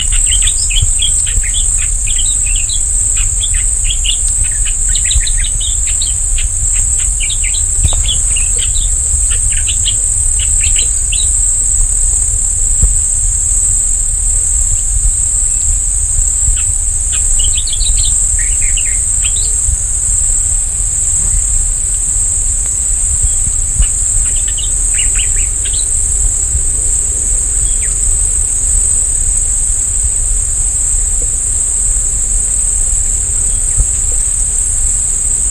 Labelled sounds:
Australian Reed Warbler (Acrocephalus australis)
- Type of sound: song
- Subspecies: sumbae
- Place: Mile 21, Freeport, Papua, Indonesia
- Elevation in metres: 130
- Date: 1997-02-10 09:06